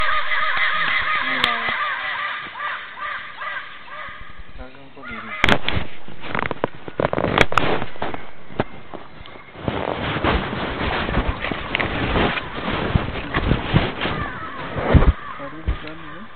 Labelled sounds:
Festive Amazon (Amazona festiva)
- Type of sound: flight call, song
- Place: Mocagua island, Leticia, Amazonas Department, Colombia
- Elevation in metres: 60
- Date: 2015-08-06 07:00
- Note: A flock of approximately 15 individuals was sighted at varzea forest in the island of Mocagua, Amazon river. They fed of Cecropia sp trees. Besides this species other parrots flocks were seen, including Graydidascalus brachyurus and Tuit purpuratus. The recording was edited (cut) due to a lot of noise in some parts. Recording distance was aprox 10 meters